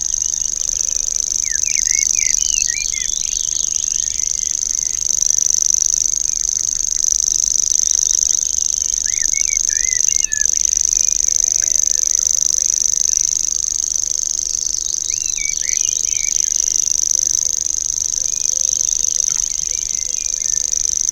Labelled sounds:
Common Grasshopper Warbler (Locustella naevia)
- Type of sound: song